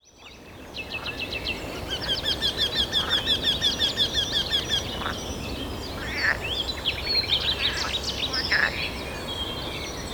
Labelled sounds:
Eurasian Wryneck (Jynx torquilla)
- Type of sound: song
- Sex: male
- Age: adult
- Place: Castricum, Castricum, Noord-Holland, Netherlands
- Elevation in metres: 10
- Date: 2023-05-22 06:30
- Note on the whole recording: Territorial Wrynecks are really scarce in the coastal provinces of The Netherlands. I therefore have not provided the exact location. This turned out to be an almost undisturbed 20 minute dawn recording (which is rare in the proximity of airport Schiphol), so I left it as a soundscape. A very prominent second contributor is a Common Redstart, sometimes singing from the same tree